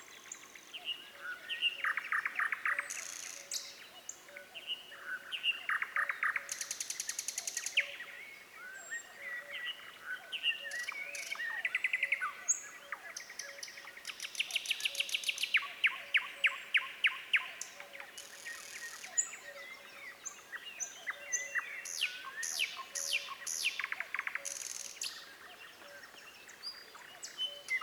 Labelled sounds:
Thrush Nightingale (Luscinia luscinia)
- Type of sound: song